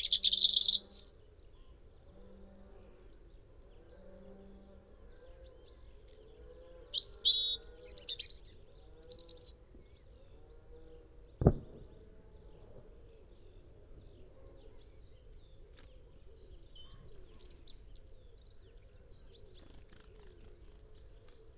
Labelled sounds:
European Robin (Erithacus rubecula)
- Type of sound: song